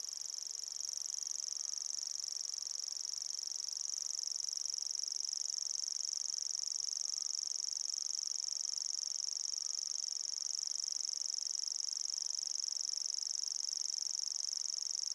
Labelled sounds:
Common Grasshopper Warbler (Locustella naevia)
- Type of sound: song